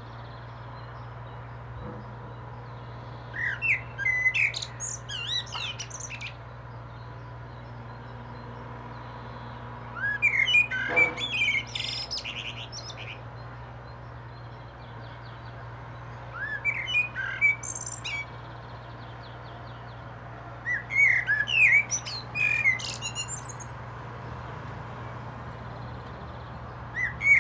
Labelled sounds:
Common Blackbird (Turdus merula)
- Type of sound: song